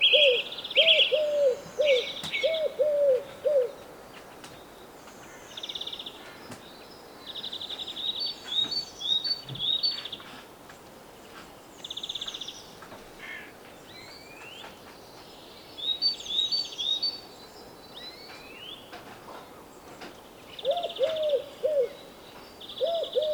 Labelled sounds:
Eurasian Collared Dove (Streptopelia decaocto)
- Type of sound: song